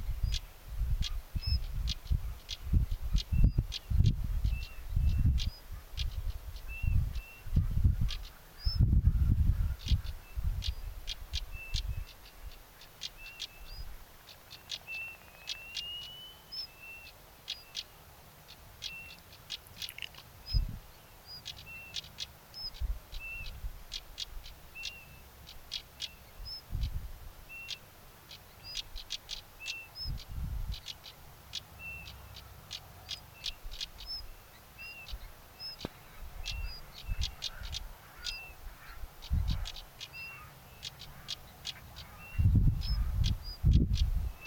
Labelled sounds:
African Stonechat (Saxicola torquatus)
- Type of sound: song